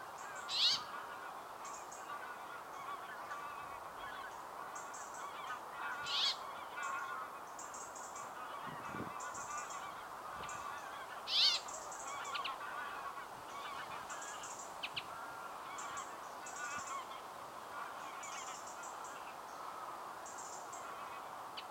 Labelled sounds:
Brambling (Fringilla montifringilla)
- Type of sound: call